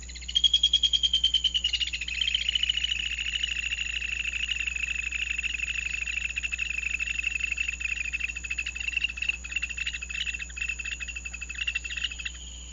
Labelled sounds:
Russet-crowned Crake (Rufirallus viridis)
- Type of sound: song
- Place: Senador Guiomard, Fazenda Experimental Catuaba - Universidade Federal do Acre, Brazil
- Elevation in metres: 200
- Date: 2012-05-01 14:00